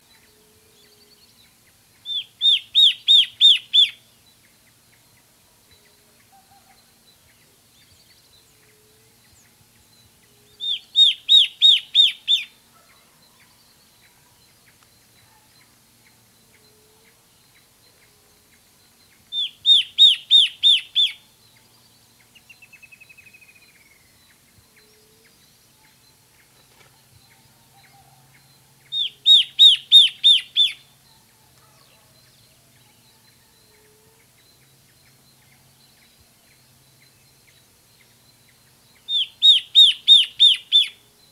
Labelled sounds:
Slender Antbird (Rhopornis ardesiacus)
- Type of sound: song
- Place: Boa Nova dry area, Bahia, Brazil
- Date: 2004-02-04 05:45
- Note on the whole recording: ID certainty 100%. (Archiv. tape 306 side B track 11 seq. B)